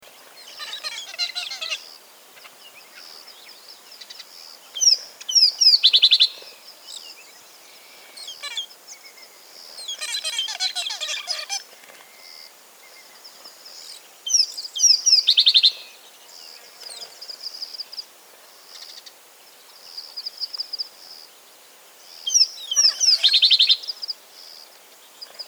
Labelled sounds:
Lesser Masked Weaver (Ploceus intermedius)
- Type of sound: call, song
- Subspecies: intermedius
- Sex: male
- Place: Road past Engikaret, Monduli, Arusha Region, Tanzania
- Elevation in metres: 1400
- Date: 2017-11-12 08:03